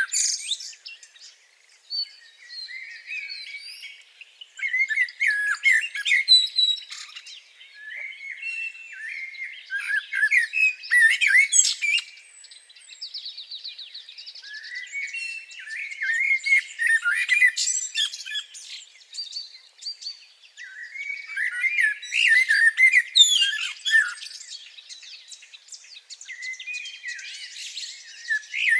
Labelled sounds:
Common Blackbird (Turdus merula)
- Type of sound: song